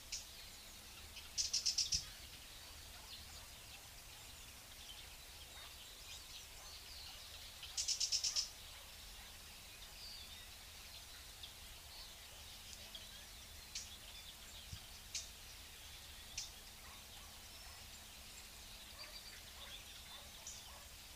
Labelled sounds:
Eurasian Blackcap (Sylvia atricapilla)
- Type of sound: call